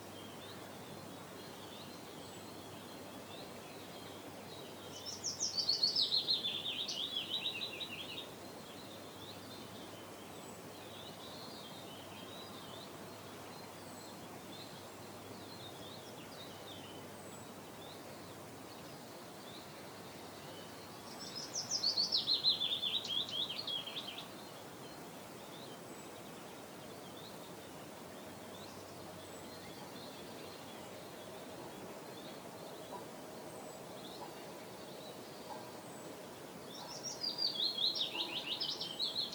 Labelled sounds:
Willow Warbler (Phylloscopus trochilus)
- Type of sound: song